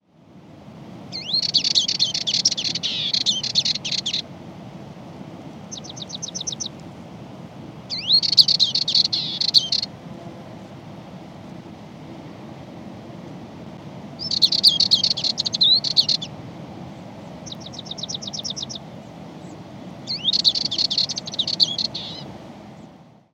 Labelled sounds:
Sardinian Warbler (Curruca melanocephala)
- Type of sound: song
- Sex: male
- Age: adult
- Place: Lagoa de San Pedro ( Porto do Son), A Coruña, Galicia, Spain
- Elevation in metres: 10
- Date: 2022-04-13 12:30